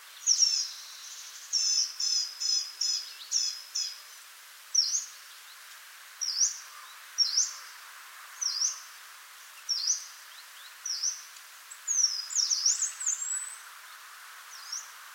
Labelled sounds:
Yellow-browed Warbler (Phylloscopus inornatus)